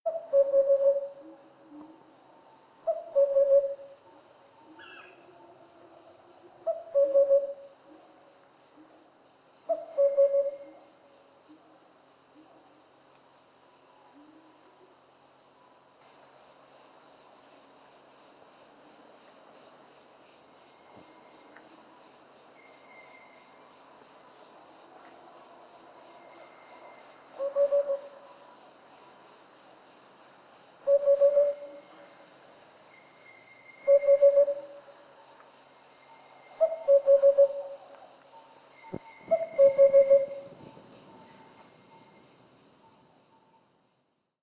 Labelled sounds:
Sunda Cuckoo (Cuculus lepidus)
- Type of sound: song
- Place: Fraser's Hill, Pahang, Malaysia
- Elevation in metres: 1340
- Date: 1988-02-15 10:00